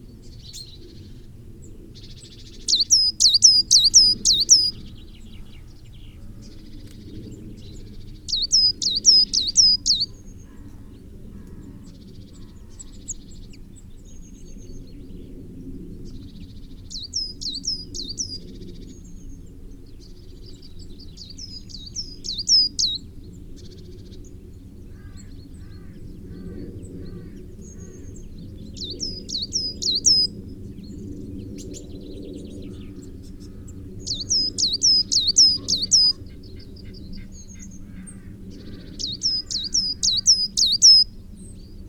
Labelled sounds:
Coal Tit (Periparus ater)
- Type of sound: song
- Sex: female, male
- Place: Ryedale District (near West Lutton), North Yorkshire, England, United Kingdom
- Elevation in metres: 100
- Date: 2012-02-26 07:24
- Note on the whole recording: Coal tit soundscape ... not filtered ... parabolic ... lots of background noise from a jet ... blue tits at end